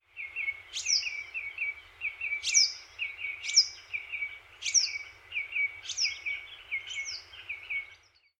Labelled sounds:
Western Yellow Wagtail (Motacilla flava)
- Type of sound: call
- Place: Väster-Stormyran, Lycksele, Västerbottens, Sweden
- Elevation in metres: 460
- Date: 2020-05-26 05:00